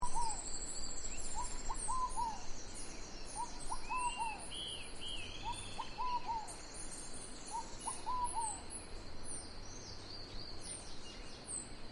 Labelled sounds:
Ruddy Pigeon (Patagioenas subvinacea)
- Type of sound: call, song
- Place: Mindo, Pichincha, Ecuador
- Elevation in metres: 1200
- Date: 2011-04-18 06:29